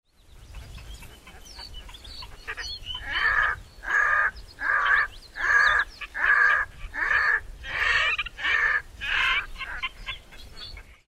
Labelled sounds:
Red-necked Grebe (Podiceps grisegena)
- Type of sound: song
- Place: Ilmatsalu, Estonia
- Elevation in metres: 33
- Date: 2010-05-23 13:05